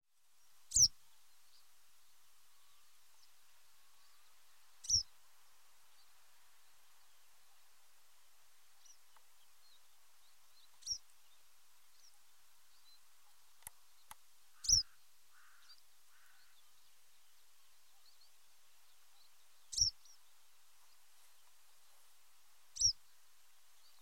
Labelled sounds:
Eastern Yellow Wagtail (Motacilla tschutschensis)
- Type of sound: call
- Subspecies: simillima
- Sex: male
- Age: adult
- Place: Petropavlovsk-Kamchatskiy, gorod Petropavlovsk-Kamchatskiy, Kamchatskiy kray, Russian Federation
- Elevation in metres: 10
- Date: 2009-06-12 08:30